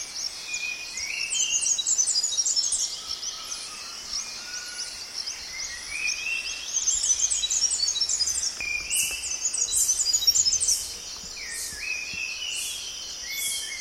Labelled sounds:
Black-crowned White-eye (Zosterops atrifrons)
- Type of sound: song